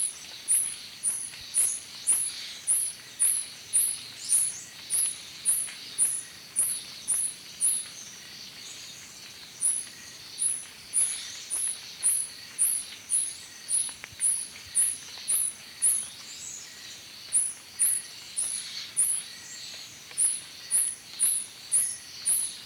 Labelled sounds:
Blue-chinned Sapphire (Chlorestes notata)
- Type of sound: song